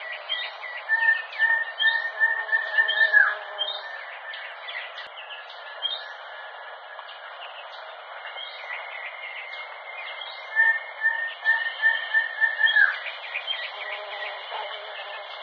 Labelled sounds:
Plain-winged Antshrike (Thamnophilus schistaceus)
- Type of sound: song
- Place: Cristalino Jungle Lodge, MT, Brazil
- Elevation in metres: 260
- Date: 2017-08-11 13:00